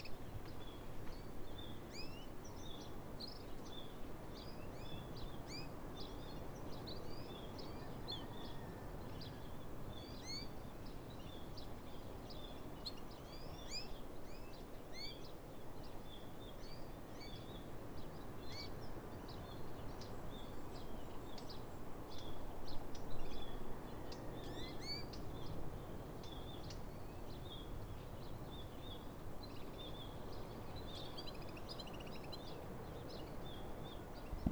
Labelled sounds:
Atlantic Canary (Serinus canaria)